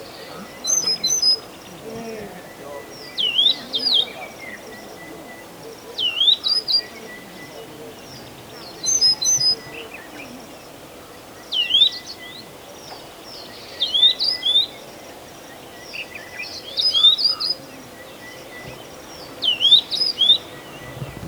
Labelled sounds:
Northern Black Flycatcher (Melaenornis edolioides)
- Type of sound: song